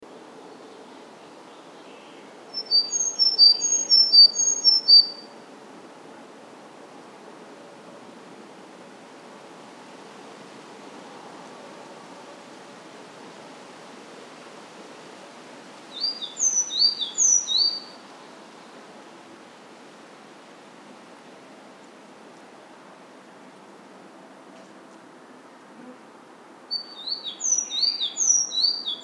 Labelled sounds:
Sakhalin Leaf Warbler (Phylloscopus borealoides)
- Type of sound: song
- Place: Lake Furen (site 3) Hokkaido, Japan
- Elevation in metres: 20
- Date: 2013-06-23 06:17
- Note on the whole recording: Mided Deciduous-Pine woodland, mid storey. Same bird as XC155651